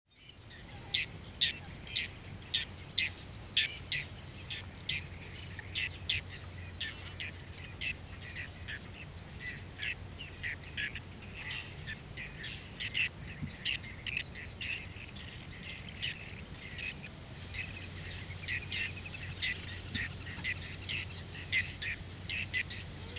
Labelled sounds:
Whiskered Tern (Chlidonias hybrida)
- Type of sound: flight call
- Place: Illa de Mar, Delta de l'Ebre, Catalunya, Spain
- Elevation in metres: 0
- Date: 2022-06-16 20:00